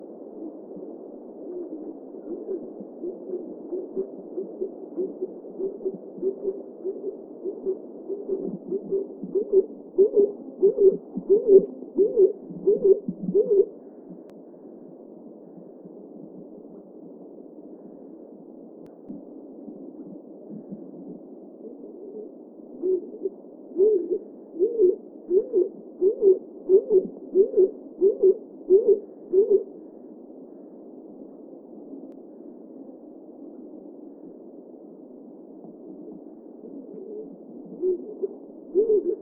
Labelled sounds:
Stock Dove (Columba oenas)
- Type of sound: song
- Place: Comuna C. A. Rosetti, Județul Tulcea, Romania
- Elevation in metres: 10
- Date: 2014-05-08 16:30